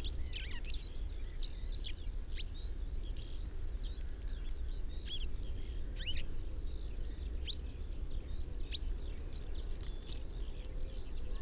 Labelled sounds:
Western Yellow Wagtail (Motacilla flava)